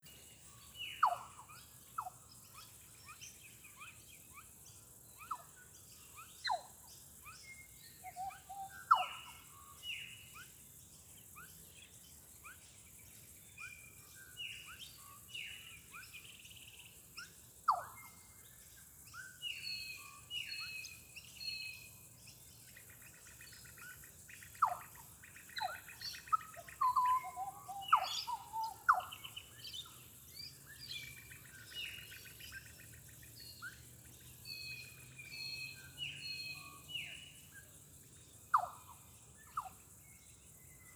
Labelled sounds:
Grey Butcherbird (Cracticus torquatus)
- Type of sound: song
- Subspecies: torquatus
- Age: adult
- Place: Aspley, Brisbane City, Queensland, Australia
- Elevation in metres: 30
- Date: 2019-10-20 07:20
- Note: pair of birds calling/duetting